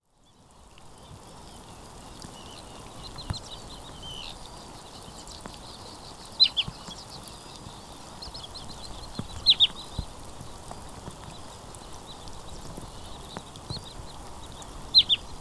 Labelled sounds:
Wood Sandpiper (Tringa glareola)
- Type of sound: call, flight call
- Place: Robertsfors Ö, Robertsfors Municipality, Västerbottens län, Sweden
- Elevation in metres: 0
- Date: 2023-07-27 05:30